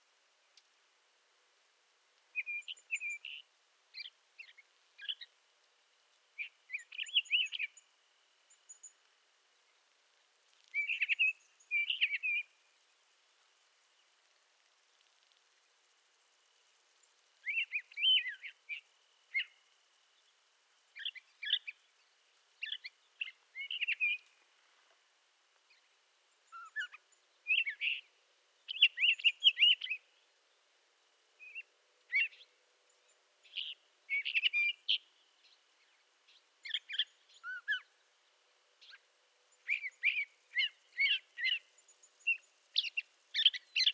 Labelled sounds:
Crissal Thrasher (Toxostoma crissale)
- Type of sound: song